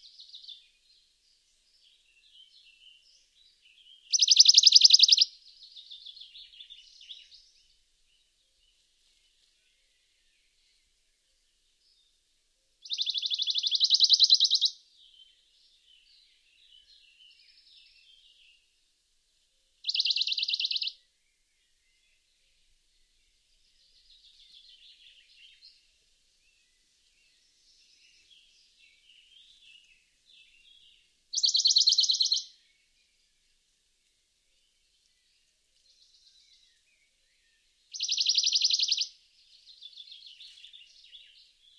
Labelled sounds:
Western Bonelli's Warbler (Phylloscopus bonelli)
- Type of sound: song